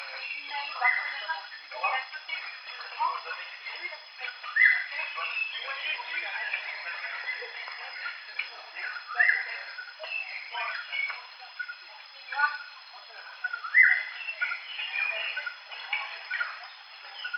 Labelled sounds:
Black-headed Oriole (Oriolus larvatus)
- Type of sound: song
- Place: Marutswa Forest, Bulwer, KwaZulu-Natal, South Africa
- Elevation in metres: 1500
- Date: 2018-12-27 09:10